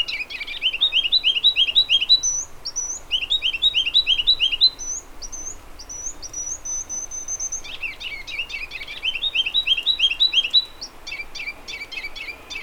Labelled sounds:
Ruby-crowned Kinglet (Corthylio calendula)
- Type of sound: song